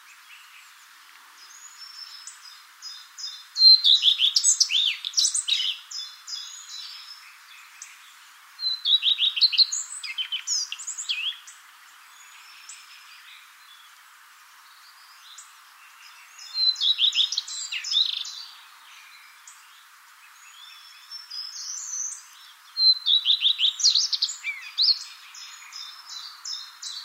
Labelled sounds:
Common Redstart (Phoenicurus phoenicurus)
- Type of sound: song